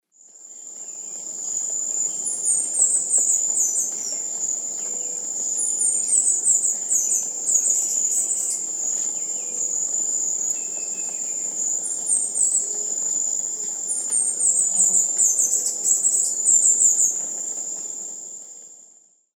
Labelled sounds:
Band-tailed Barbthroat (Threnetes ruckeri)
- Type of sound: song
- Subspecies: ruckeri
- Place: Esmeraldas: Playa de Oro, village and vicinity, Río Santiago, Ecuador
- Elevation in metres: 60
- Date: 1997-11-21